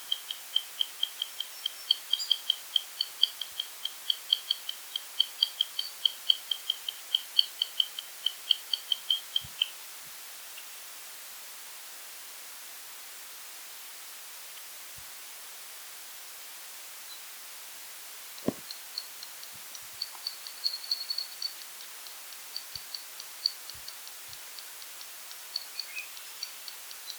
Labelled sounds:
Yellow Rail (Coturnicops noveboracensis)
- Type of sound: call